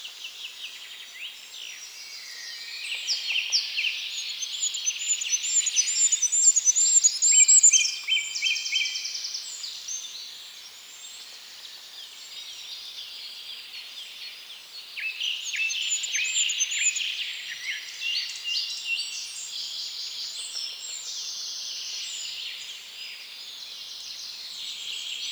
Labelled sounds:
Goldcrest (Regulus regulus)
- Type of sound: song